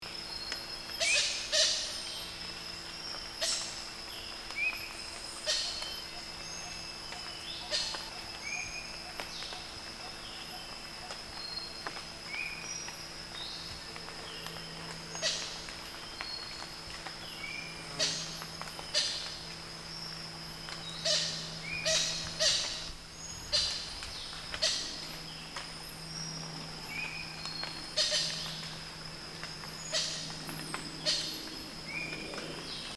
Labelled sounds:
Mindanao Hornbill (Penelopides affinis)
- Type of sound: call
- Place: Mindanao; Zamboanga, Cabo Negro, Philippines
- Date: 2009-12-10
- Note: Previously published on AVoCet as AV8079. Certainty: 100%. ID determined by: not specifically indicated; recordist normally sees birds recorded and indicates if any question; distinctive. GPS: estimate